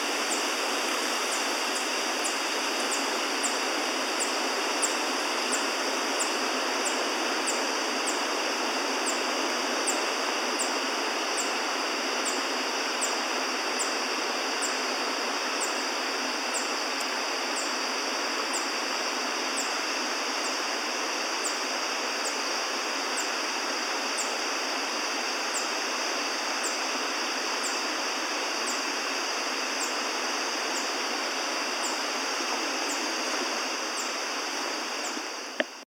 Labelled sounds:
White-necked Jacobin (Florisuga mellivora)